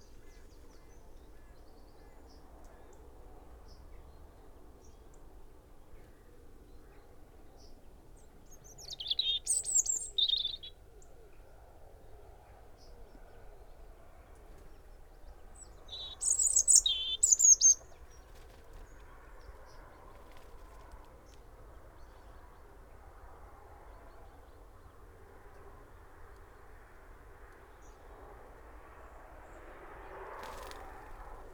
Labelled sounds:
European Robin (Erithacus rubecula)
- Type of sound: song